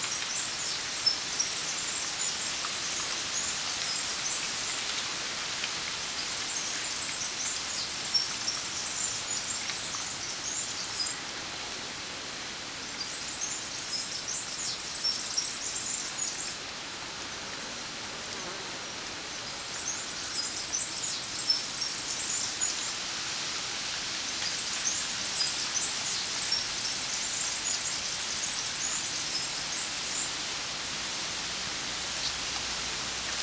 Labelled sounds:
European Serin (Serinus serinus)
- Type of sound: song